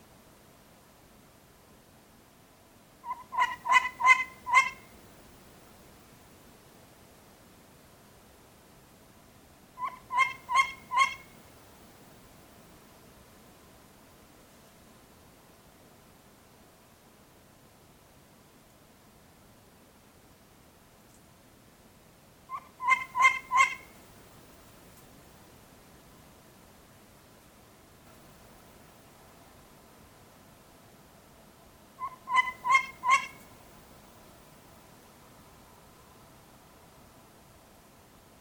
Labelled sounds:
Tawny Owl (Strix aluco)
- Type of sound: call